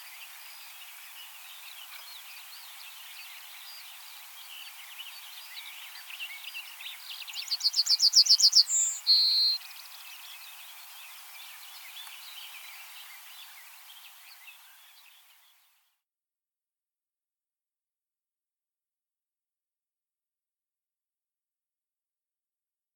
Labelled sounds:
Yellowhammer (Emberiza citrinella)